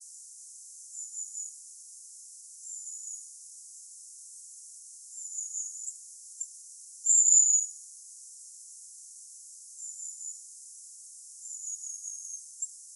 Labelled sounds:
Long-tailed Tit (Aegithalos caudatus)
- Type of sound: call
- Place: Augsburg, Lech km 47, 0--km 50, 4, Germany
- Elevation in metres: 500
- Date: 2013-09-21 17:00
- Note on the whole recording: in mixed forest with high rate of bushes - sound was trapped